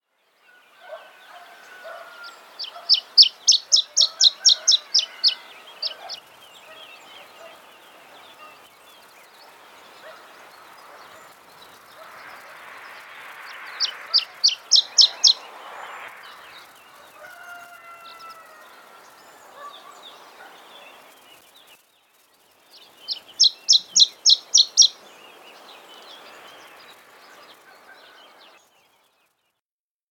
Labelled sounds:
Canary Islands Chiffchaff (Phylloscopus canariensis)
- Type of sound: song
- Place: Teno (near Los Silos), Santa Cruz de Tenerife, Canarias, Spain
- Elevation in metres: 550
- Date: 2017-04-09 07:51